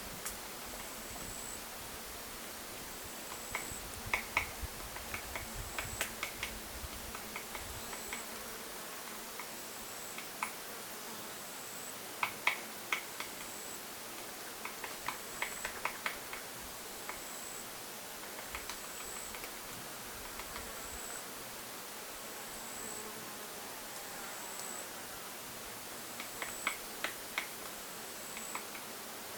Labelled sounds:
White-backed Woodpecker (Dendrocopos leucotos)
- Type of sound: knocks